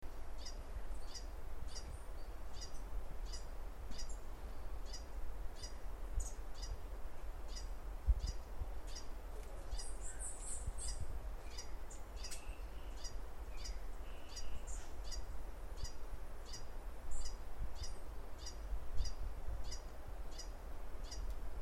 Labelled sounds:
Green Hermit (Phaethornis guy)
- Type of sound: song
- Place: Bombuscaro, Zamora-Chinchipe, Ecuador
- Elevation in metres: 1000
- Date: 2006-10-19 10:00